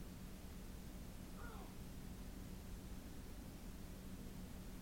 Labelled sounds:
Eurasian Bittern (Botaurus stellaris)
- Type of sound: flight call
- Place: Culemborg, Culemborg, Gelderland, Netherlands
- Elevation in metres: 0
- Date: 2018-09-29 02:47